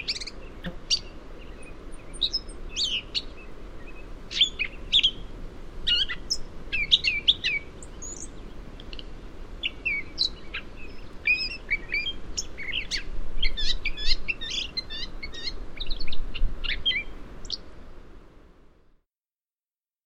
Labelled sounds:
Grey Catbird (Dumetella carolinensis)
- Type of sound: song